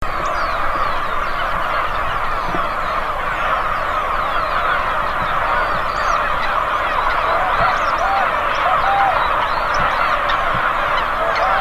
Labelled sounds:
Armenian Gull (Larus armenicus)
- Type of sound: alarm call, flight call
- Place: Madatapa Lake, Georgia
- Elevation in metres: 2100
- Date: 2013-05-14 05:00
- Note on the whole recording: flock of around 5 thousand gulls scared away by Sea Eagle